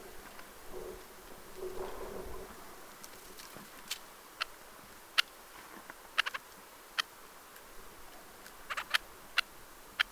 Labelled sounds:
Grey Partridge (Perdix perdix)
- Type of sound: call